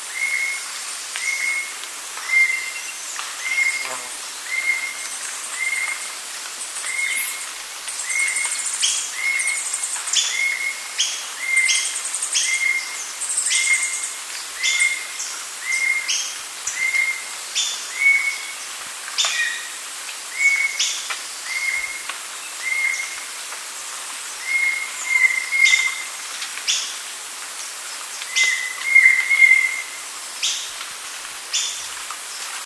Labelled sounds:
White-bellied Antpitta (Grallaria hypoleuca)